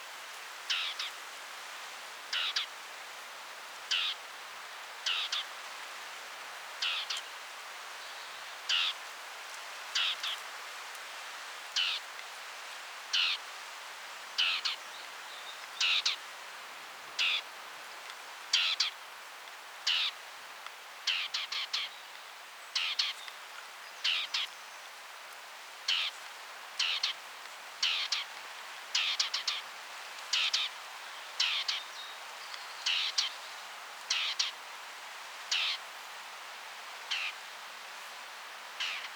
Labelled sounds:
Dartford Warbler (Curruca undata)
- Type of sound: alarm call